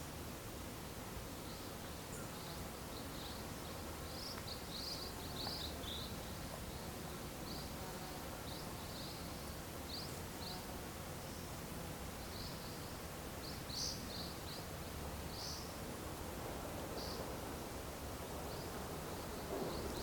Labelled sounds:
Black-capped Swallow (Atticora pileata)
- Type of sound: call
- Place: Finca El Pilar, San Cristobal El Bajo, Sacatepequez, Guatemala
- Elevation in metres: 1700
- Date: 2017-11-04 13:00